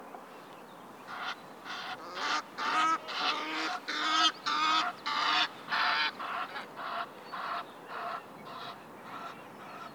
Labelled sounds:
Egyptian Goose (Alopochen aegyptiaca)
- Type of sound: call, flight call
- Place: Harelbeke, West Flanders, Flanders, Belgium
- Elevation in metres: 20
- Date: 2015-03-13 07:26